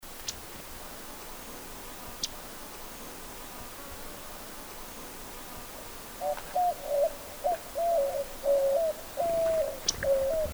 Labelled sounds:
Black-throated Grey Warbler (Setophaga nigrescens)
- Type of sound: call
- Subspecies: halseii
- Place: Lower Florida Canyon, Pima County, Arizona, United States
- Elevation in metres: 1400
- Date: 2018-04-15 07:58